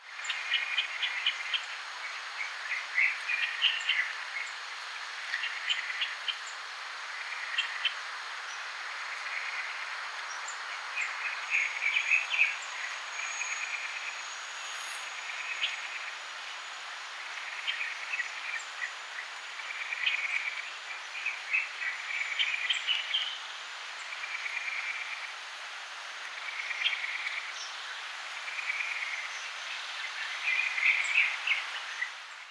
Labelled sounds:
Rwenzori Batis (Batis diops)
- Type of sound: call
- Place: Kibira Forest NP (Teza), Burundi
- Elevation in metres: 2200
- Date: 2019-07-14 08:30
- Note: Soft calls by 2-3 birds together in a bush on edge of trail, possibly displaying